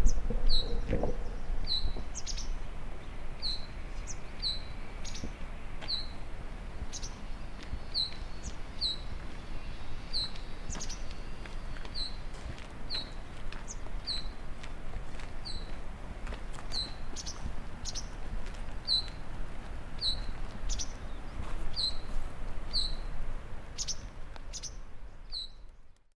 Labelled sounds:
White Wagtail (Motacilla alba)